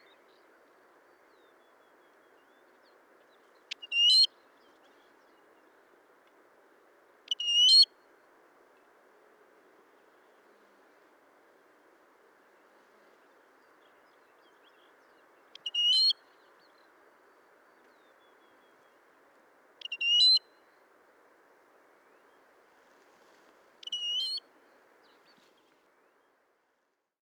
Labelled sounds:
American Golden Plover (Pluvialis dominica)
- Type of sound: alarm call